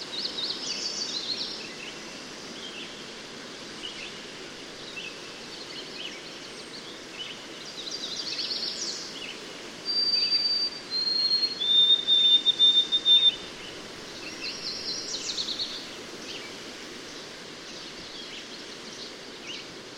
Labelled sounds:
White-throated Sparrow (Zonotrichia albicollis)
- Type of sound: song